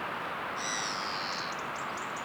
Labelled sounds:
Black-headed Gull (Chroicocephalus ridibundus)
- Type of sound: call
- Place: Vila Nova de Cacela (near Tavira), Vila Real de Santo António, Faro, Portugal
- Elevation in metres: 0
- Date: 2019-10-27 07:28